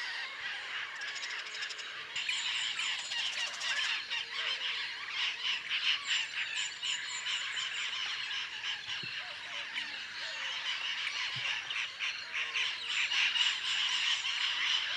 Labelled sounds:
White-fronted Amazon (Amazona albifrons)
- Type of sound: call